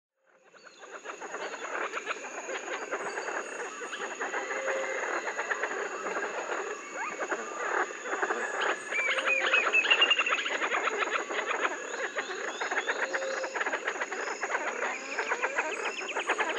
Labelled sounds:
Little Chachalaca (Ortalis motmot)
- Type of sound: call
- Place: Mozeskreek area, W Suriname, Suriname
- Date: 2014-03-13 07:30